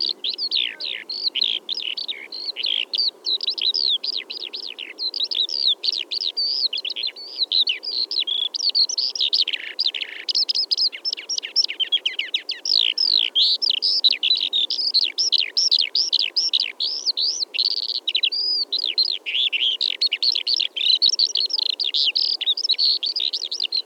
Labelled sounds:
Eurasian Skylark (Alauda arvensis)
- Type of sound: song